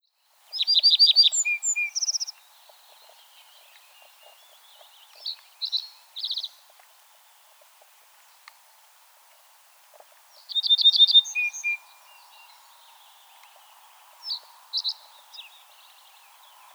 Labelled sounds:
Little Bunting (Emberiza pusilla)
- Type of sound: song
- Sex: male
- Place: Sodankylä, Pohjois-Lappi, Lapland, Finland
- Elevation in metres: 180
- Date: 2015-06-13 06:30
- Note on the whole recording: The bird changed the phrase type in the end of recording